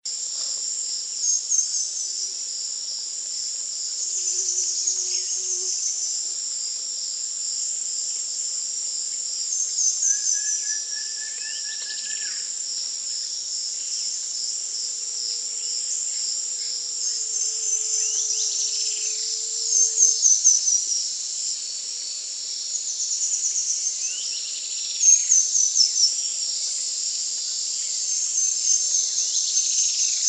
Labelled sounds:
White-eyed Stipplethroat (Epinecrophylla leucophthalma)
- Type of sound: call, song
- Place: Igarapé Chandless-chá, Parque Estadual Chandless, Manuel Urbano, Acre, Brazil
- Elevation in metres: 200
- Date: 2008-02-22 9:40
- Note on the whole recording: DCB 608-2